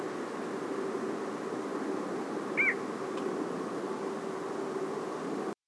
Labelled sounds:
Little Bittern (Ixobrychus minutus)
- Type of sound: nocturnal flight call
- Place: Soest, Arnsberg, Nordrhein-Westfalen, Germany
- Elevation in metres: 100
- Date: 2017-09-27 22:00
- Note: high pass filter at 1000 Hz, recorded with Sony PCM M10 + EM172 capsules + parabolic dish